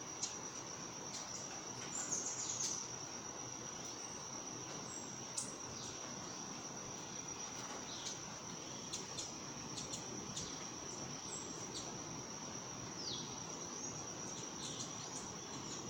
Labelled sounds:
Golden-hooded Tanager (Stilpnia larvata)
- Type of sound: song